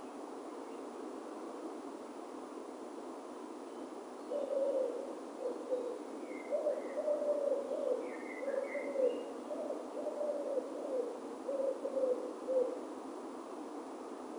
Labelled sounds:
Common Wood Pigeon (Columba palumbus)
- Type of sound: song